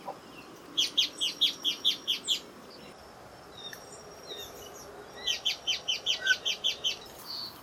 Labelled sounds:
Fuscous Flycatcher (Cnemotriccus fuscatus)
- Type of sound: alarm call
- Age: adult
- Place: Parque Estadual Altamiro de Moura Pacheco, Goianápolis, Goiás, Brazil
- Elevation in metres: 800
- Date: 2022-11-18 7:54
- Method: in the hand